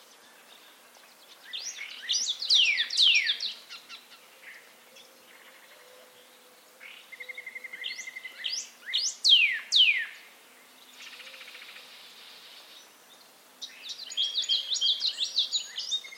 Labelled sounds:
Northern Cardinal (Cardinalis cardinalis)
- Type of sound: song
- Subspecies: superbus
- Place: Bill Williams River NWR, Arizona, United States
- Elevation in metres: 140
- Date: 2014-06-17 07:15
- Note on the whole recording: Natural song from a male on territory at the far western edge of the species' range. Several pairs in this area, but no other singing males audible during my time with this bird. Same bird as XC11631, and cut from the same recording as XC211632; this is the best of the recordings of this bird. Some intervals slightly shortened